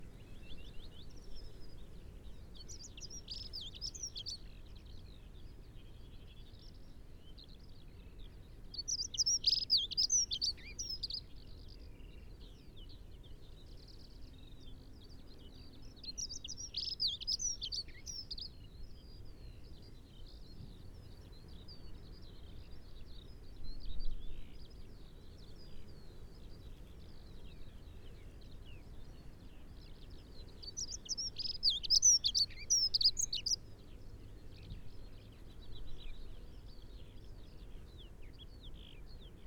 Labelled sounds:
Dunnock (Prunella modularis)
- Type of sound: song
- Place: Ryedale District (near West Lutton), North Yorkshire, England, United Kingdom
- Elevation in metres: 90
- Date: 2017-05-01 06:19